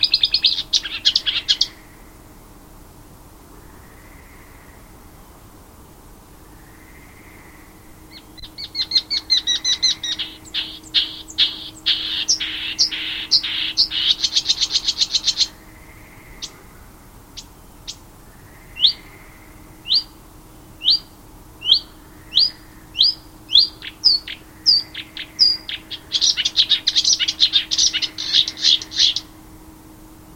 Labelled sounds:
Marsh Warbler (Acrocephalus palustris)
- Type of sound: song